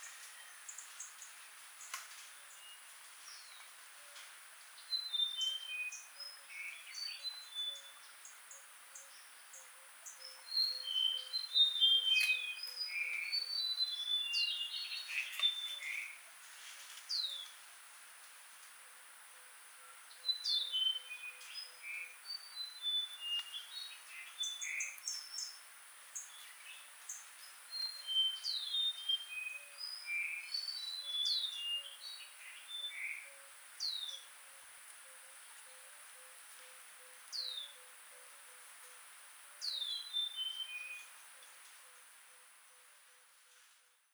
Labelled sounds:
Brown-throated Wattle-eye (Platysteira cyanea)
- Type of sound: song